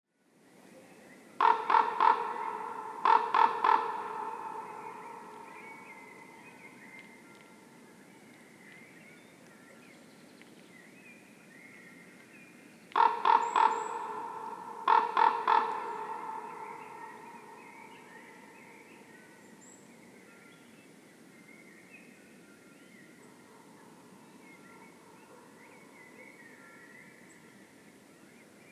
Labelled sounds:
Northern Raven (Corvus corax)
- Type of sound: call, flight call
- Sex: female, male
- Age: adult
- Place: Gmina Augustów (near Augustów), Augustów County, Podlaskie Voivodeship, Poland
- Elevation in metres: 120
- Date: 2023-12-15 6:00
- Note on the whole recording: male in the background